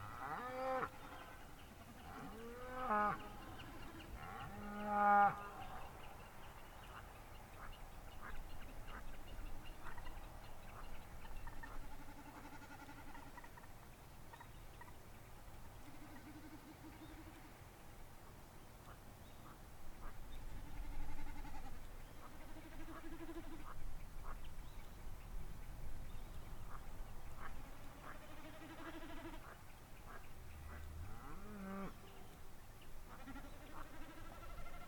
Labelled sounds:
Mallard (Anas platyrhynchos)